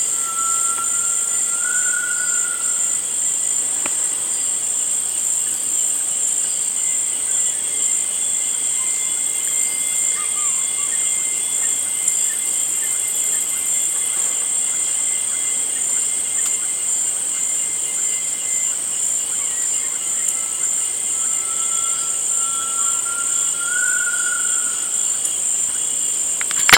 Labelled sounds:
Great Tinamou (Tinamus major)
- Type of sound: song